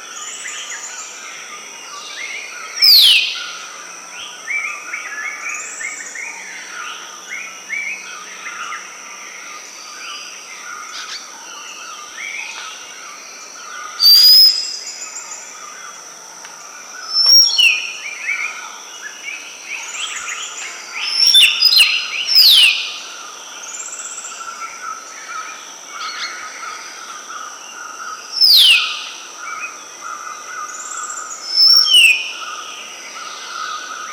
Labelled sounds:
Southern Hill Myna (Gracula indica)